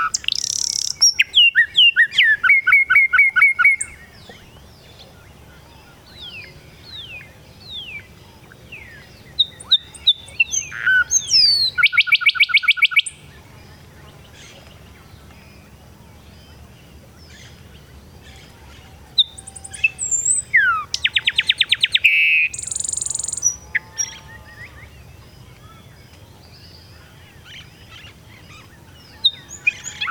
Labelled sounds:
Banded Wren (Thryophilus pleurostictus)
- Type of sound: song